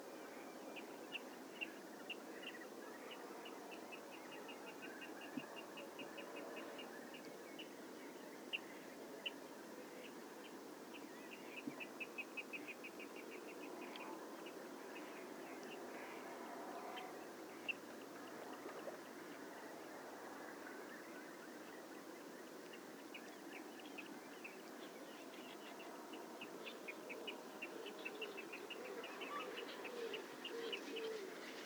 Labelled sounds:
Water Rail (Rallus aquaticus)
- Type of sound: call
- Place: Brånsjön, Vännäs, Västerbotten County, Sweden
- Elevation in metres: 70
- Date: 2018-05-27 21:30